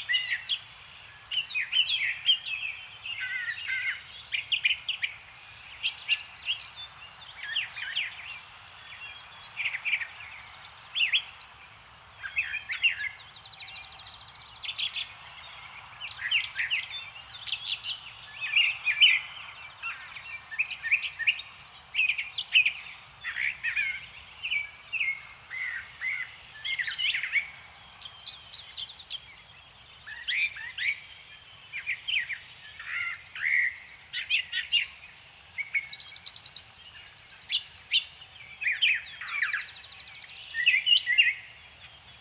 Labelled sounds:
Brown Thrasher (Toxostoma rufum)
- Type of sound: song